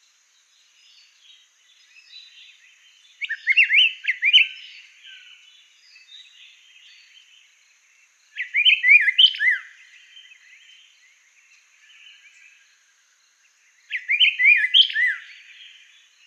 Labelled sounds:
Yellow Grosbeak (Pheucticus chrysopeplus)
- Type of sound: song